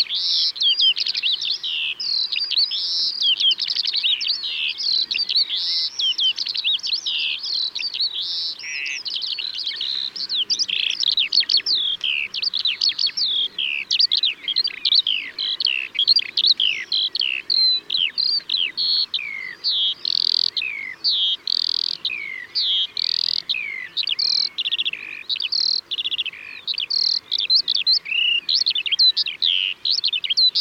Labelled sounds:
Eurasian Skylark (Alauda arvensis)
- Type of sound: song